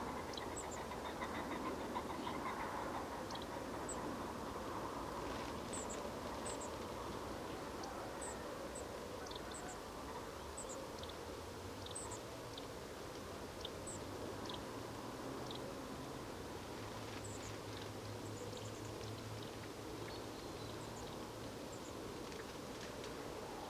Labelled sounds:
Yellowhammer (Emberiza citrinella)